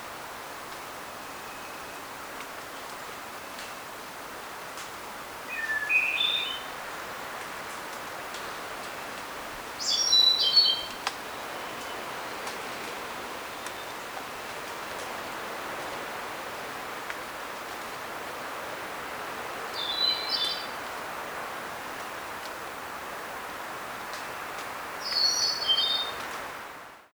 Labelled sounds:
Ruddy-capped Nightingale-Thrush (Catharus frantzii)
- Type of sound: song